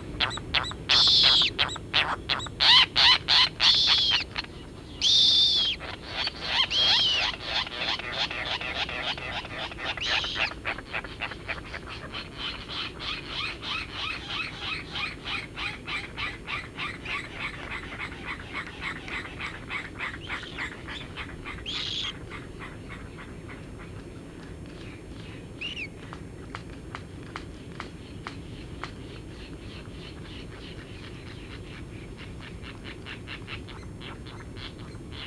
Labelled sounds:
White Tern (Gygis alba)
- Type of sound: call